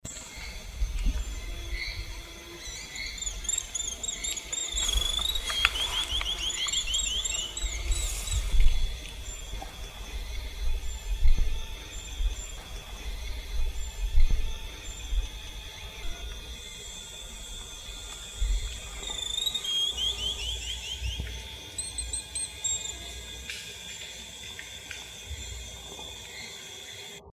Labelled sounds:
Chestnut-crowned Becard (Pachyramphus castaneus)
- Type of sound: song
- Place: Garimpinho, Araguaína, TO, Brazil
- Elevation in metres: 190
- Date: 2013-11-16 09:00